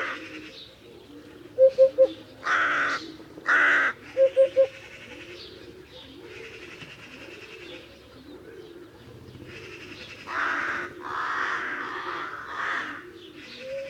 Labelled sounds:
Hooded Crow (Corvus cornix)
- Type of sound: song